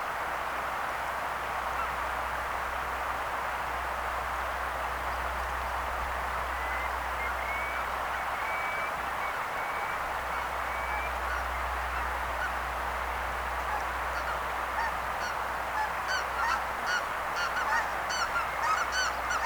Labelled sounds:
Lesser White-fronted Goose (Anser erythropus)